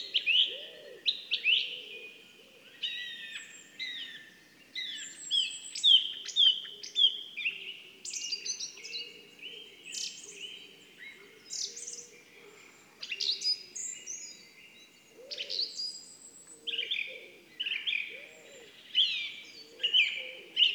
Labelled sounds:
Song Thrush (Turdus philomelos)
- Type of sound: song